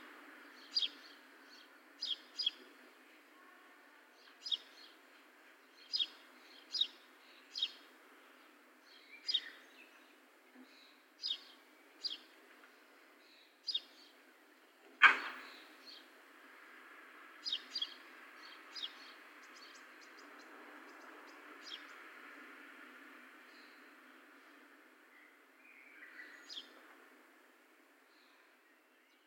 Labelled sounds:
Common Blackbird (Turdus merula)